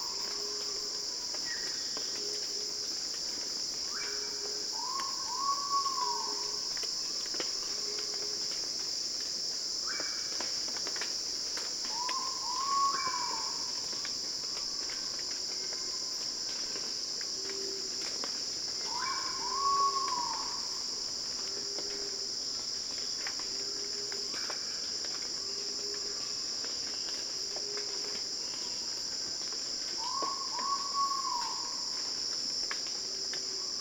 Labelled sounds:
Ivory-breasted Pitta (Pitta maxima)
- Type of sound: song